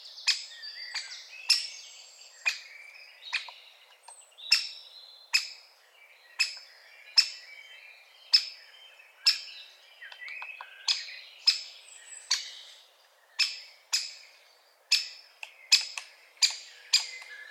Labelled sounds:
Great Spotted Woodpecker (Dendrocopos major)